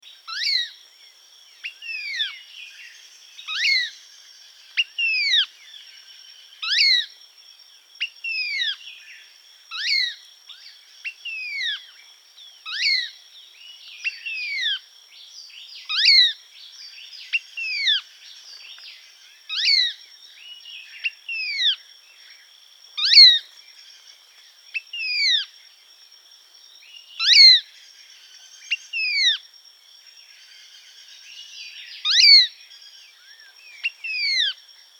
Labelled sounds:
Maranon Spinetail (Synallaxis maranonica)
- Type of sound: song
- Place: Las Juntas, Cajamarca, Peru
- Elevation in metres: 600
- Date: 2010-01-06 07:30